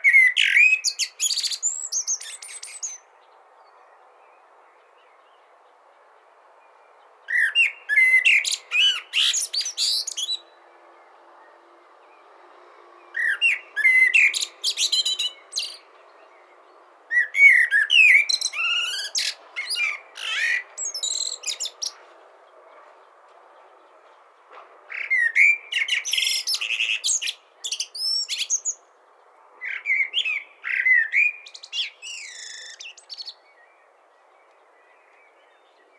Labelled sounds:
Common Blackbird (Turdus merula)
- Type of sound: song